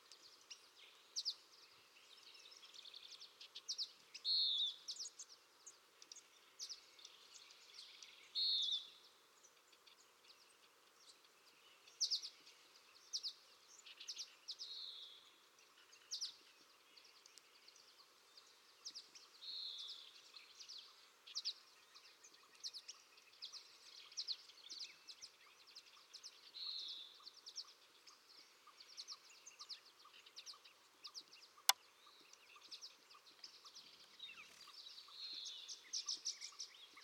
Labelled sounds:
Violet-green Swallow (Tachycineta thalassina)
- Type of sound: call